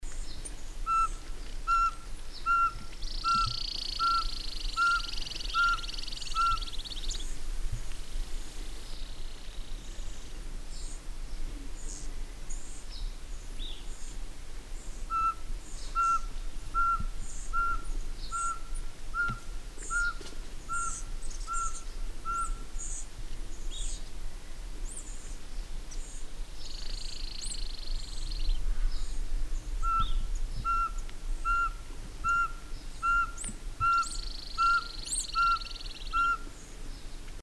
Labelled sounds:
Yungas Pygmy Owl (Glaucidium bolivianum)
- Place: Chucho Acha, Peru
- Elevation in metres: 3050
- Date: 2007-05-28